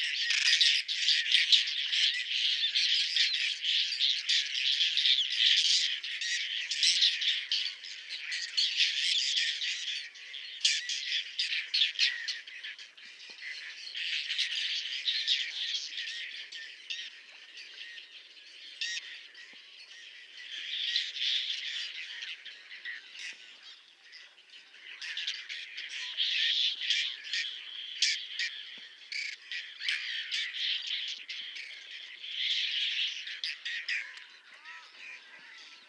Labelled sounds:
Whiskered Tern (Chlidonias hybrida)